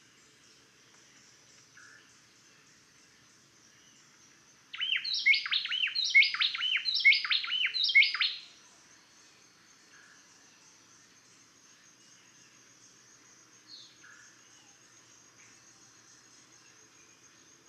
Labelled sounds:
Bay Wren (Cantorchilus nigricapillus)
- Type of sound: song